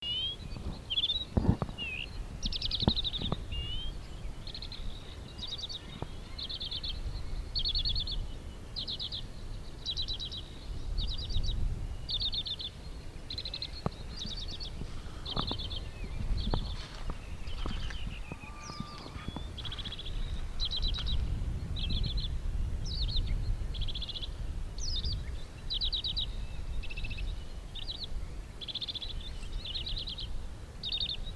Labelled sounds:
Melodious Lark (Mirafra cheniana)
- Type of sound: call, imitation, song
- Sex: male
- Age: adult
- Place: Grootvlei grasslands, Dewetsdorp rd, Bloemfontein, Free State, South Africa
- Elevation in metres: 1400
- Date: 2020-11-01 08:00